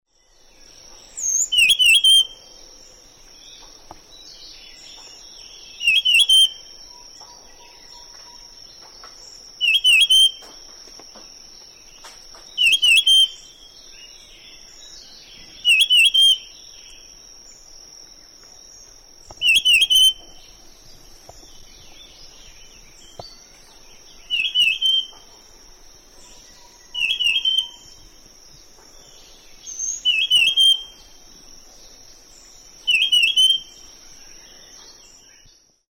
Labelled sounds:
White-breasted Wood Wren (Henicorhina leucosticta)
- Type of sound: song
- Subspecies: prostheleuca
- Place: Los Tarrales, Guatemala
- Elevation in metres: 800
- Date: 2011-04-18 06:00
- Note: Moist evergreen forest